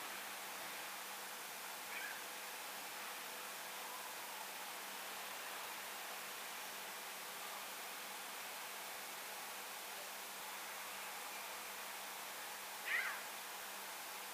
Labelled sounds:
Mediterranean Gull (Ichthyaetus melanocephalus)
- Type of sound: flight call, nocturnal flight call
- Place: Rochefort, Charente-Maritime, Nouvelle-Aquitaine, France
- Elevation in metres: 10
- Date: 2022-03-30 21:30